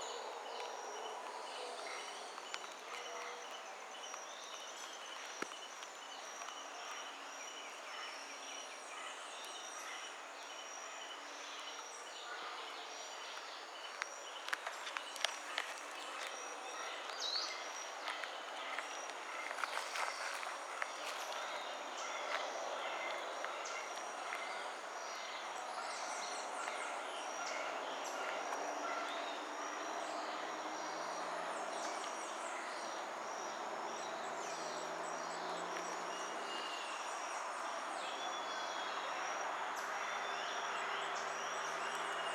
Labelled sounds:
Forest Elaenia (Myiopagis gaimardii)
- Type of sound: song